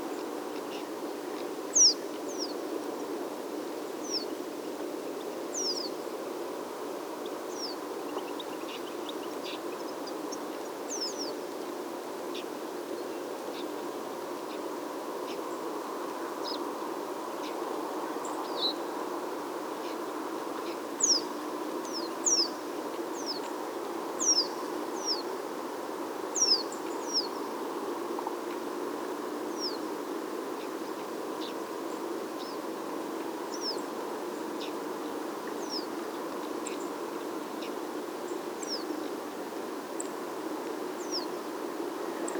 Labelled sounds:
Common Reed Bunting (Emberiza schoeniclus)
- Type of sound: flight call
- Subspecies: schoeniclus
- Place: Werbeliner See, Sachsen, Germany
- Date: 2017-09-22